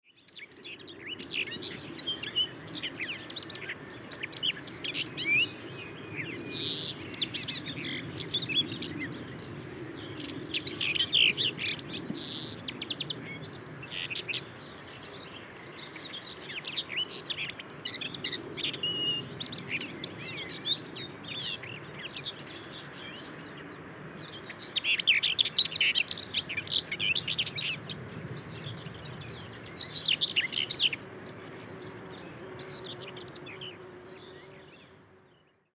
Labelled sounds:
Common Whitethroat (Sylvia communis)
- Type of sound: song
- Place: Kirschgartshausen, Mannheim, Germany
- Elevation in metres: 97
- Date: 2011-05-14 09:50
- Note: Long song with imitations Recording equipment: Tascam HD P2, Telinga Pro7 Stereo Dat Mic